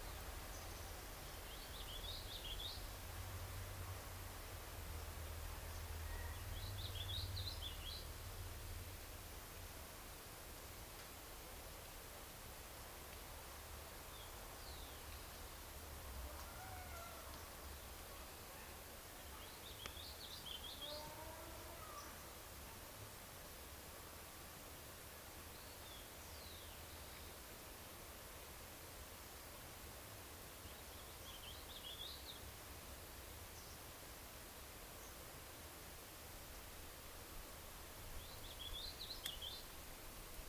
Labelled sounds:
Brown-capped Vireo (Vireo leucophrys)
- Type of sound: song